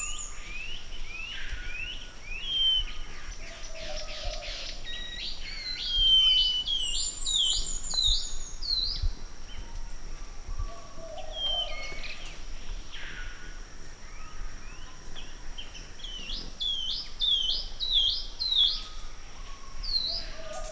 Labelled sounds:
Long-winged Antwren (Myrmotherula longipennis)
- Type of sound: song